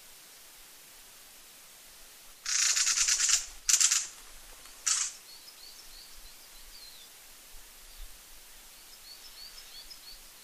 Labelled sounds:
Mistle Thrush (Turdus viscivorus)